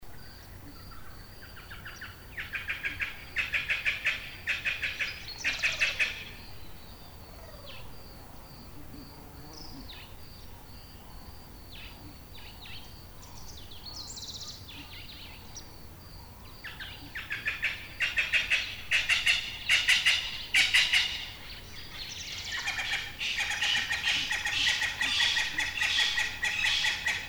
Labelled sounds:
Red-necked Spurfowl (Pternistis afer)
- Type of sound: call
- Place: Mahove Tent Camp, Gonarezhou National Park, Zimbabwe
- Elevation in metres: 170
- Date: 2016-06-28 06:30
- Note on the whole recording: Spurfowl calling from the ground at the edge of a Combretum bush close to camp. Habitat riverine woodland with mixed Ilala Palm and Baobab woodland on the edge. Weather overcast and windy